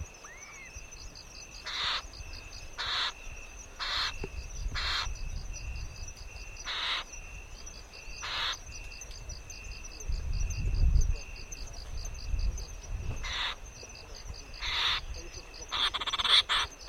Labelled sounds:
Swinhoe's Storm Petrel (Hydrobates monorhis)